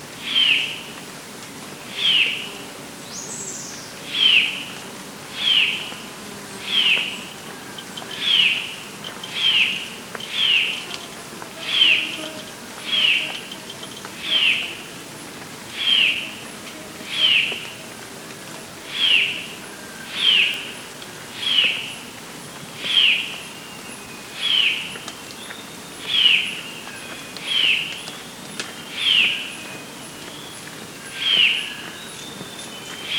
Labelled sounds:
Turquoise Jay (Cyanolyca turcosa)
- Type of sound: call